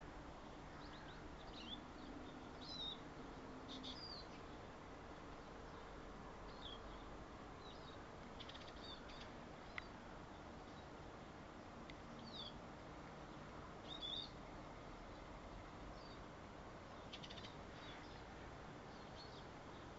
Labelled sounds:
Eurasian Siskin (Spinus spinus)
- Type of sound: call
- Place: Novocheboksarsk, gorod Novocheboksarsk, Chuvashia, Russian Federation
- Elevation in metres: 60
- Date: 2013-08-23 06:30